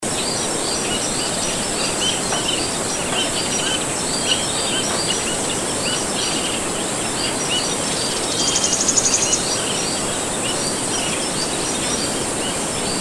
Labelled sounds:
Red-throated Bee-eater (Merops bulocki)
- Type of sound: call
- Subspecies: bulocki
- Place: Mole National Park, Ghana
- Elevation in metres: 200
- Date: 2010-03-07
- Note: Several birds circling their colony